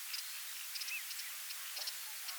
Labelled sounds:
American Wigeon (Mareca americana)
- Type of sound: call
- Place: Tláhuac, Mexico City, Mexico
- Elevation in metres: 2200
- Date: 2020-10-04 07:30